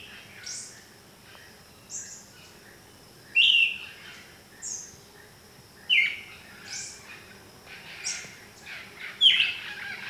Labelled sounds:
Yellow-legged Thrush (Turdus flavipes)
- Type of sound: song